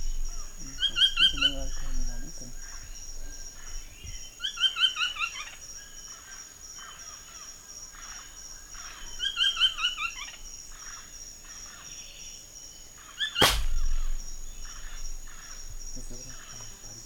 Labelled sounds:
Buff-throated Foliage-gleaner (Automolus ochrolaemus)